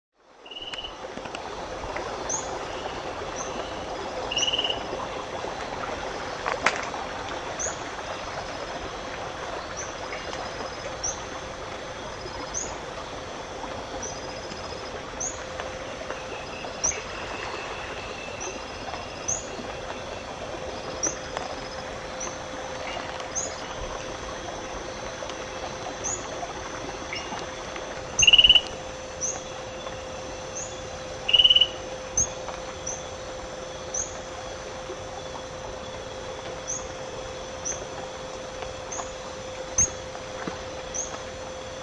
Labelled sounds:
Hyloscirtus alytolylax
- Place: Finca Gloria, Ecuador
- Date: 1983-04-09 21:45
- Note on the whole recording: ID by Hoogmoed: Hyla alytolylax?